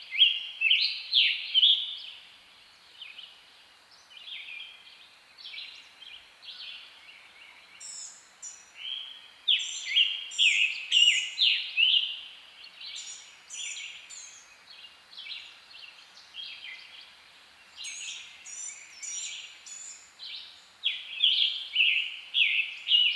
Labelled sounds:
Scarlet Tanager (Piranga olivacea)
- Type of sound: song